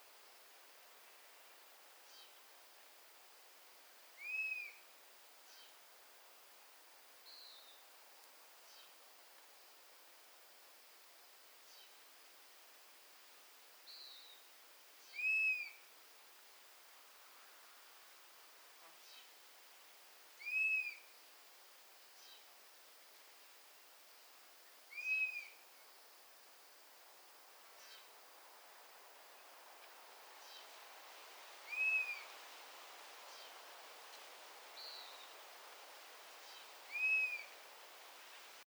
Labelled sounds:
Dusky-capped Flycatcher (Myiarchus tuberculifer)
- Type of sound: call